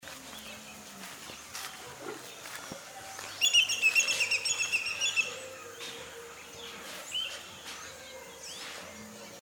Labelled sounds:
Greater Yellowlegs (Tringa melanoleuca)
- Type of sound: call, flight call
- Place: Finca San Jorge, Morelia/Caquetá, Colombia
- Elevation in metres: 240
- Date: 2021-02-23 09:30